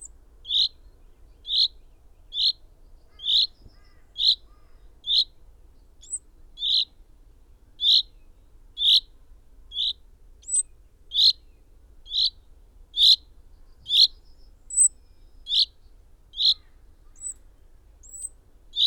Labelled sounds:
Common Chaffinch (Fringilla coelebs)
- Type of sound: call